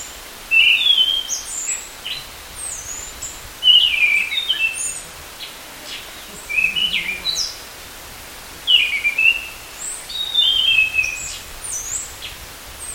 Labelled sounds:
Orange-sided Thrush (Geokichla peronii)
- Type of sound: song